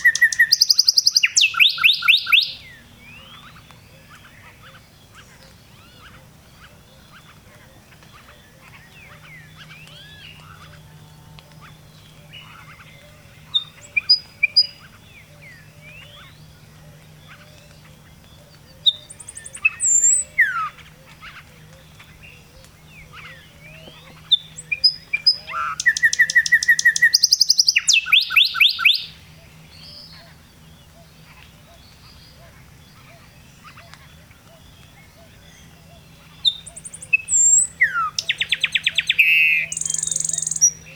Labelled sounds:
Banded Wren (Thryophilus pleurostictus)
- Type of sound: song